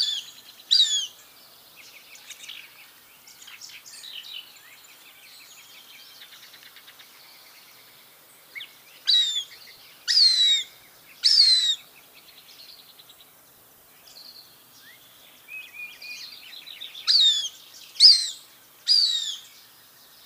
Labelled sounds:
Cooper's Hawk (Accipiter cooperii)
- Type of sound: call